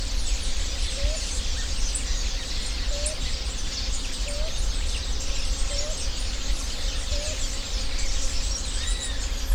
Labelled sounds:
Blue Ground Dove (Claravis pretiosa)
- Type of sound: song
- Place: Antônio Dias, Minas Gerais, Brazil
- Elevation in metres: 400
- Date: 2016-07-30 11:00
- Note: A little different from the common plaintive notes of Claravis pretiosa. Upslurred notes